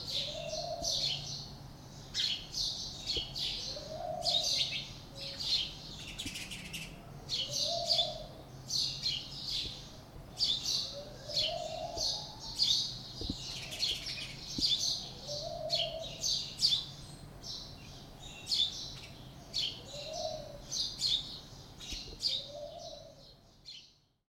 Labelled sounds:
House Sparrow (Passer domesticus)
- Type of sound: call